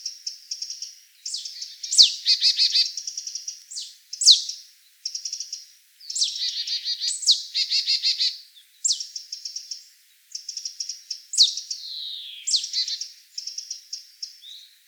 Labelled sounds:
Marsh Tit (Poecile palustris)
- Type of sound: alarm call